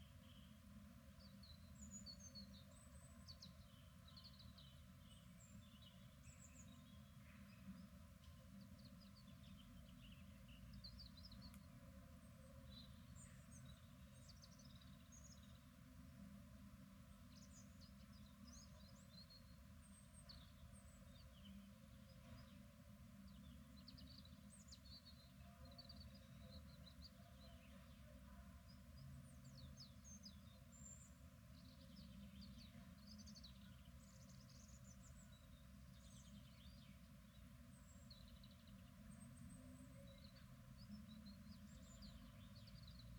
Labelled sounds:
Song Thrush (Turdus philomelos)